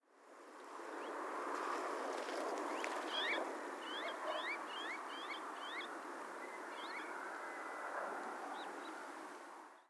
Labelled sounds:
Crested Lark (Galerida cristata)
- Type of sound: flight call
- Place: Gmina Jutrosin (near Szkaradowo), Powiat rawicki, Wielkopolskie, Poland
- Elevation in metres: 100
- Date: 2021-01-03 14:20